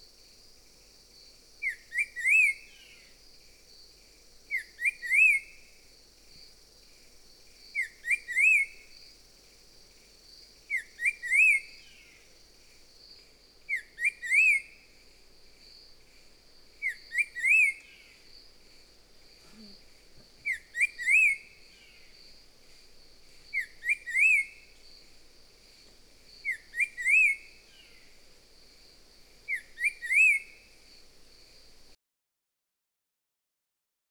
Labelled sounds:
Slate-colored Grosbeak (Saltator grossus)
- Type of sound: song